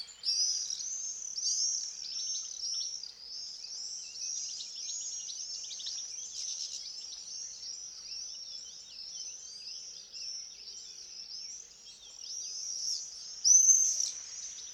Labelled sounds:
Common Swift (Apus apus)
- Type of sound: flight call